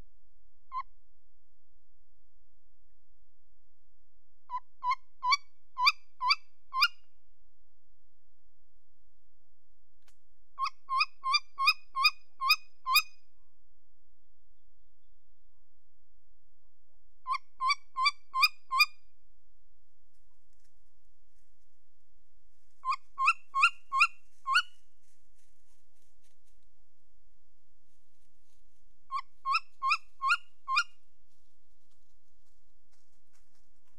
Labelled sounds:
Tawny Owl (Strix aluco)
- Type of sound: call